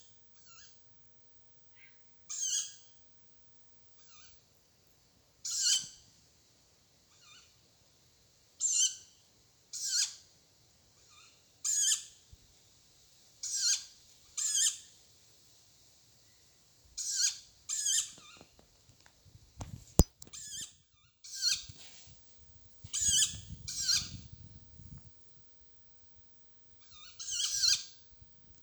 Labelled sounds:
Tawny Owl (Strix aluco)
- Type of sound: call